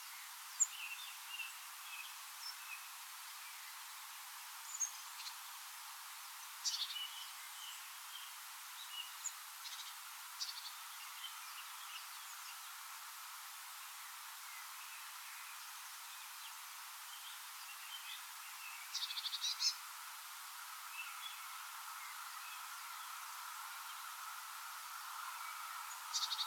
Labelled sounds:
Eurasian Blue Tit (Cyanistes caeruleus)